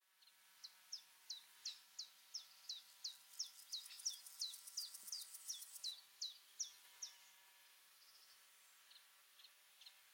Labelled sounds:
Common Chiffchaff (Phylloscopus collybita)
- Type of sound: song
- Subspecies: collybita
- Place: Mont Mourex, Gex, Ain, France
- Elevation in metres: 750
- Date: 2015-07-02 09:30